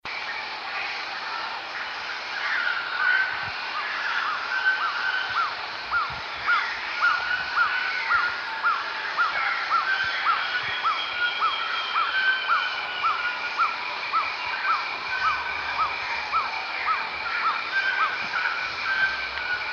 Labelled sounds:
Amazonian Trogon (Trogon ramonianus)
- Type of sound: song
- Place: Parque Estadual Chandless, Santa Rosa do Purus, Acre, Brazil
- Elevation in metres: 260
- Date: 2008-08-03 8:01
- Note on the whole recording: DCB 622-7Ba